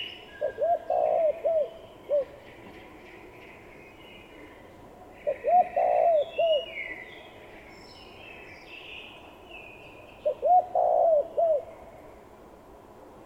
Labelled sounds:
Spotted Dove (Spilopelia chinensis)
- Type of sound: song